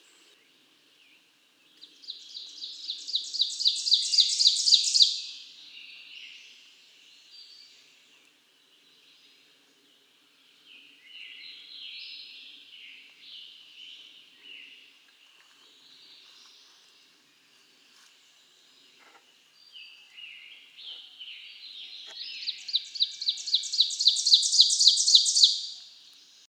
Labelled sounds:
Ovenbird (Seiurus aurocapilla)
- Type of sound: song